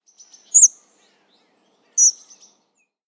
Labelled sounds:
Hawfinch (Coccothraustes coccothraustes)
- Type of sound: call
- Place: Baggböle, Umeå, Västerbottens län, Sweden
- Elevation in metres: 10
- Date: 2022-02-25 08:00